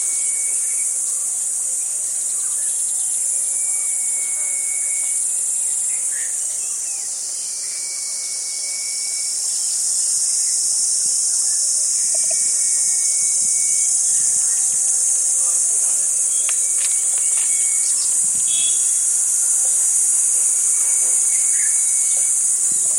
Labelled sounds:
Common Iora (Aegithina tiphia)
- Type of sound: call
- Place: Kalavande, Chiplun, India
- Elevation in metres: 130
- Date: 2011-05-01 10:34